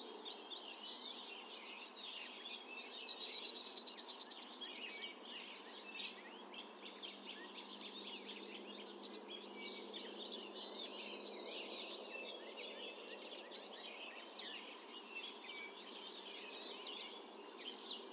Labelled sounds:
Prairie Warbler (Setophaga discolor)
- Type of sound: song